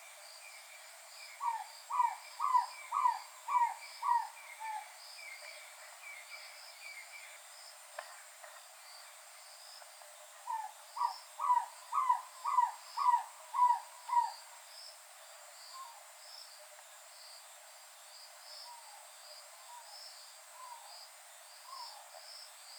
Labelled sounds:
African Barred Owlet (Glaucidium capense)
- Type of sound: call